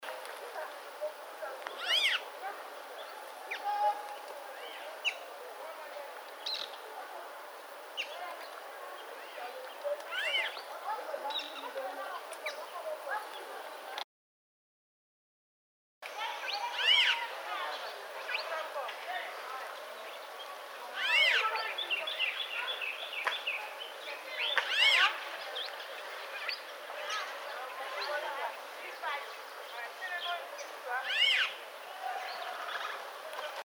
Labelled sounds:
Bronze-tailed Starling (Lamprotornis chalcurus)
- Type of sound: call
- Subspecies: chalcurus
- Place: Coagri, Quinhámel, Biombo, Guinea-Bissau
- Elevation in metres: 10
- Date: 2020-02-15 08:00